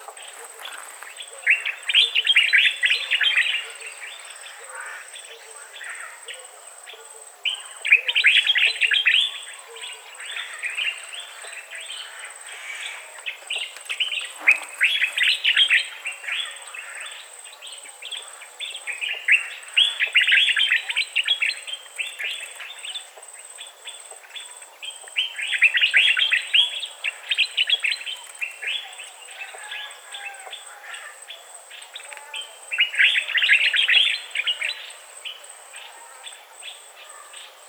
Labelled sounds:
Common Bulbul (Pycnonotus barbatus)
- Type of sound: song
- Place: Coagri, Quinhámel, Biombo, Guinea-Bissau
- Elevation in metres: 10
- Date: 2019-03-13 18:00